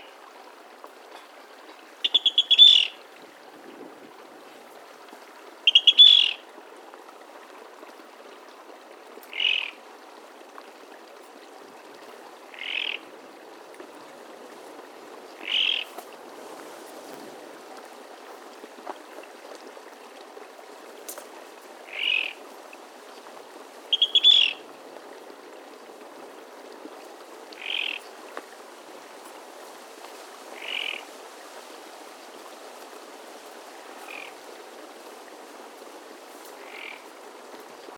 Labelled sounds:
Virginia Rail (Rallus limicola)
- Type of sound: call